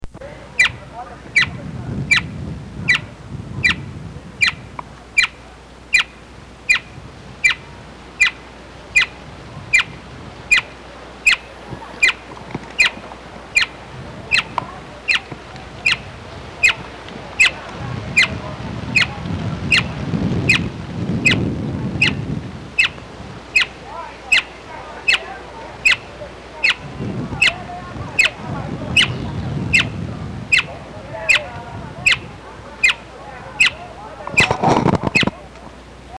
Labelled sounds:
Brasilia Tapaculo (Scytalopus novacapitalis)
- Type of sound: song
- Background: Homo sapiens (tourists)
- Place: Serra da Canastra, Minas Gerais, Brazil
- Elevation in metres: 1400
- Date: 2006-07-25 10:00
- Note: Espontaneus song